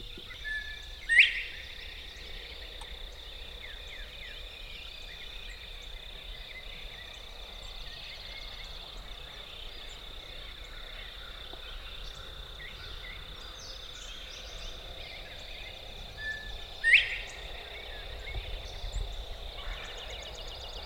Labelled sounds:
Northern Bobwhite (Colinus virginianus)
- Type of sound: song
- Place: Slim Road, Bullock County, Alabama, United States
- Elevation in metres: 120
- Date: 2017-05-15 06:00